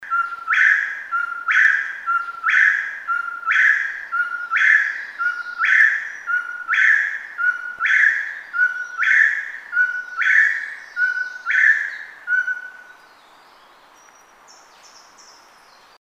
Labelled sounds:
Crimson-headed Partridge (Haematortyx sanguiniceps)
- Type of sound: song
- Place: Mount Kinabalu, Sabah, Borneo, Malaysia
- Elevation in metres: 3600
- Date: 2008-07-03